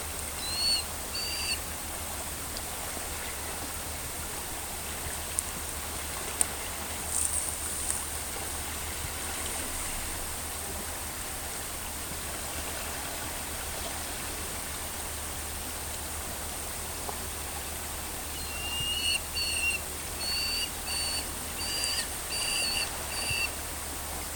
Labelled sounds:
Eleonora's Falcon (Falco eleonorae)
- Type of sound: flight call
- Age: adult
- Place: Calafico, Provincia del Sud Sardegna, Sardegna, Italy
- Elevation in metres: 30
- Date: 2023-10-10 11:46